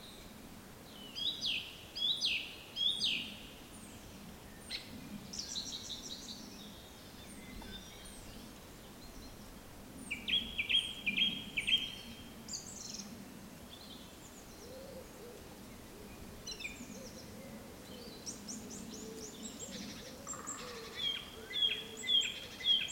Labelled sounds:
Song Thrush (Turdus philomelos)
- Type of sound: song